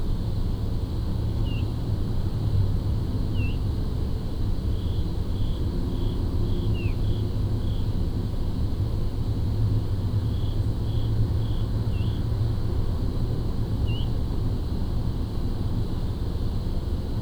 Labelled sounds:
Veery (Catharus fuscescens)
- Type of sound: nocturnal flight call
- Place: Elkins Park, PA, United States
- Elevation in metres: 60
- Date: 2023-09-20 05:10